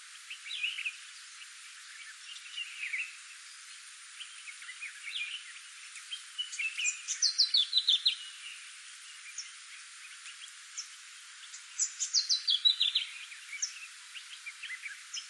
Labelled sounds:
Grey Sunbird (Cyanomitra veroxii)
- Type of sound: song